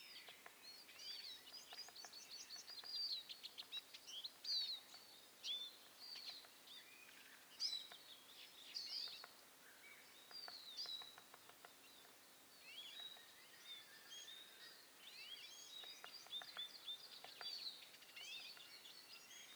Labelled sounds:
Eurasian Siskin (Spinus spinus)